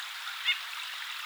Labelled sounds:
White-breasted Nuthatch (Sitta carolinensis)
- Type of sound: call
- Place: Colorado (near Boulder), Boulder County, Colorado, United States
- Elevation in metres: 1700
- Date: 2017-03-04 08:09
- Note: This is the "yarnk" call of the -nelsoni- White-breasted Nuthatch that sometimes is confused with a similar call of the nominate -carolinensis- White-breasted Nuthatch